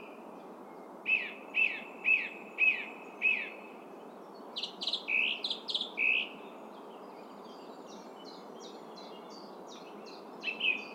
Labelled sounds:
Song Thrush (Turdus philomelos)
- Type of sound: song